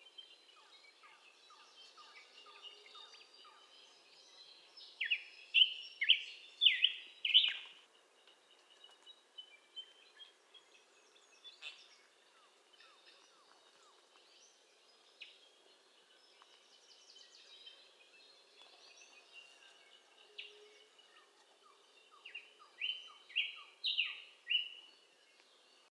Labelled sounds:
Hepatic Tanager (Piranga hepatica)